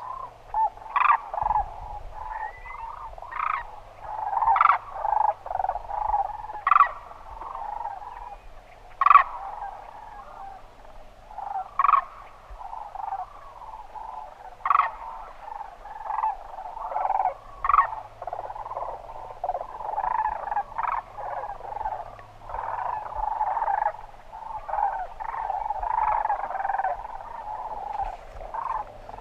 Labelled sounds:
Sandhill Crane (Antigone canadensis)
- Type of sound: call